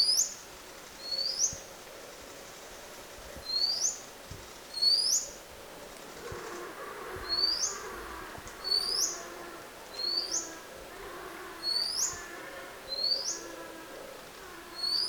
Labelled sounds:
Spot-throat (Modulatrix stictigula)
- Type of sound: call